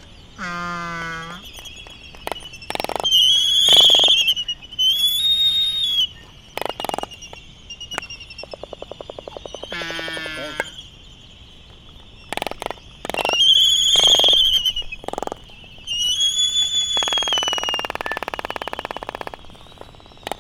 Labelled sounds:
Laysan Albatross (Phoebastria immutabilis)